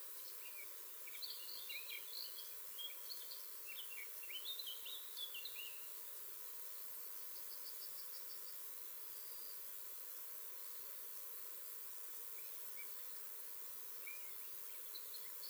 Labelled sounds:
Eurasian Blackcap (Sylvia atricapilla)
- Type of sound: song